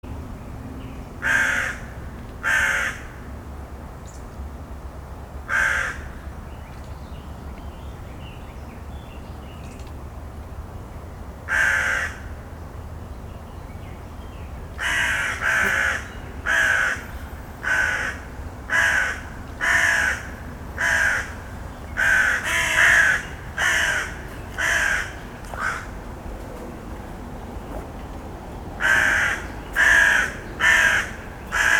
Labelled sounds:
Hooded Crow (Corvus cornix)
- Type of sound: alarm call
- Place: Cheboksary, gorod Cheboksary, Chuvashia, Russian Federation
- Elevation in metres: 180
- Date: 2015-06-29 13:00